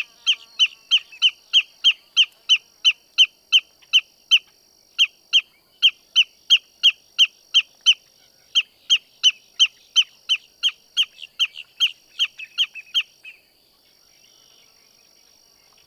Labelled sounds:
Lesser Yellowlegs (Tringa flavipes)
- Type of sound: call